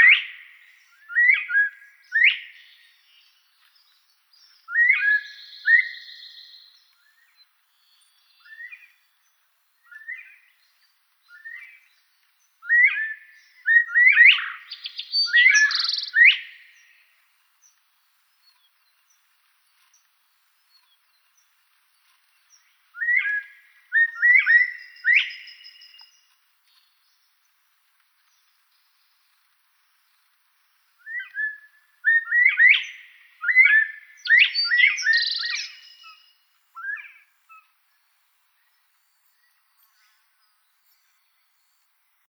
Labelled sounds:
Northern Bobwhite (Colinus virginianus)